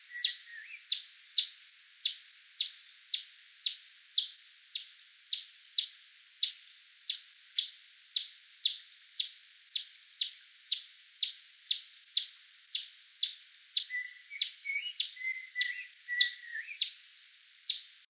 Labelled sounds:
Chinese Cupwing (Pnoepyga mutica)
- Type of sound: call
- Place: Longcanggou, Sichuan, China
- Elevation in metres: 1400
- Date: 2018-11-12 10:00
- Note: Same bird as in XC442247